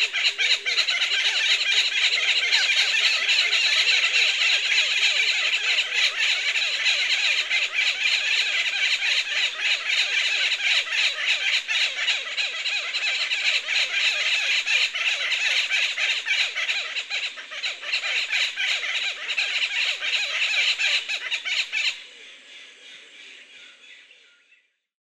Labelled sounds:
Hartlaub's Babbler (Turdoides hartlaubii)
- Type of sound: call